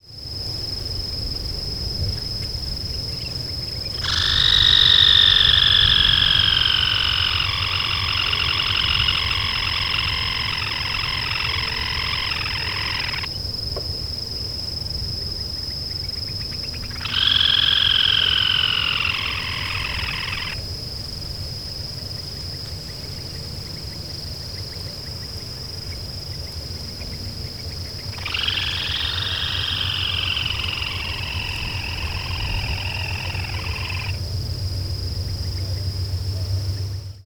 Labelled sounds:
Rufous-sided Crake (Laterallus melanophaius)
- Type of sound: song
- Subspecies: melanophaius
- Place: Lagoa do Camargo, Rio Claro, São Paulo, Brazil
- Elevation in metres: 600
- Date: 2019-07-21 17:00